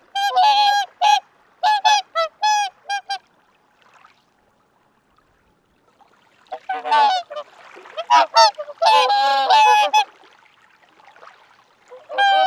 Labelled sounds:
Whooper Swan (Cygnus cygnus)
- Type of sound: call